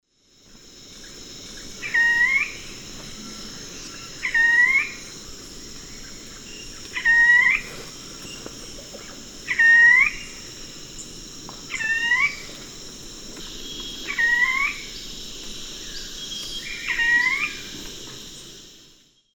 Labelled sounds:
Ruddy Foliage-gleaner (Clibanornis rubiginosus)
- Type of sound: song
- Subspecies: brunnescens
- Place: Napo: Río Hollín 17 road km NE Archidona, Ecuador
- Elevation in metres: 750